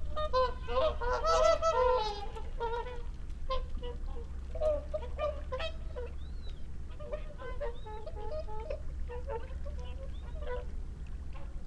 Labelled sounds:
Whooper Swan (Cygnus cygnus)